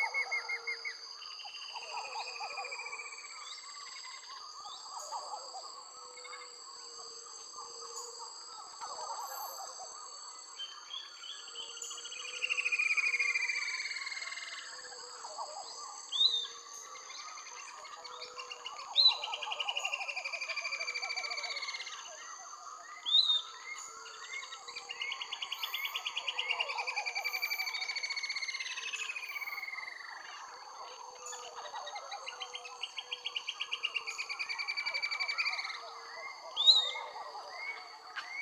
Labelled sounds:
Straight-billed Woodcreeper (Dendroplex picus)
- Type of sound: song